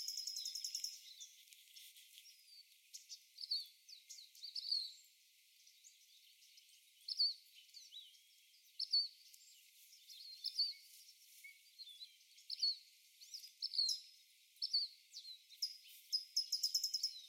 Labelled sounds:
California Towhee (Melozone crissalis)
- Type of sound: song
- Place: Laguna Lake, San Luis Obispo County, California, United States
- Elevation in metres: 40
- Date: 2018-04-01 10:00
- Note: Recording filtered and cropped Bird was calling from oaks adjacent to Laguna Lake